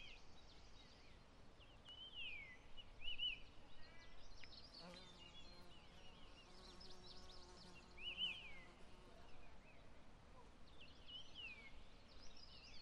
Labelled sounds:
Elliot's Laughingthrush (Trochalopteron elliotii)
- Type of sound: call